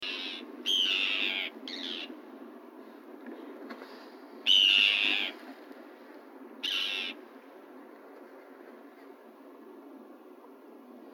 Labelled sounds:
Arctic Tern (Sterna paradisaea)
- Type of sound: call
- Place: Laguna Kayngypilgyn, Beringovsky, Chukotka Autonomous Okrug, Russian Federation
- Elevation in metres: 0
- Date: 2019-06-23 13:00
- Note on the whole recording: Calling near colony. Strong wind, coastal wave noise